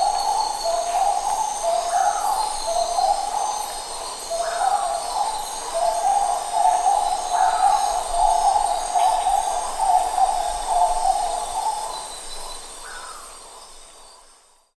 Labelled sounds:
Starred Wood Quail (Odontophorus stellatus)
- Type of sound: canto